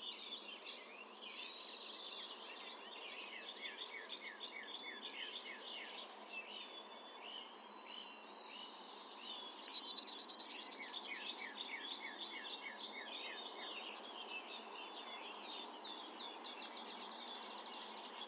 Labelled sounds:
Prairie Warbler (Setophaga discolor)
- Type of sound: song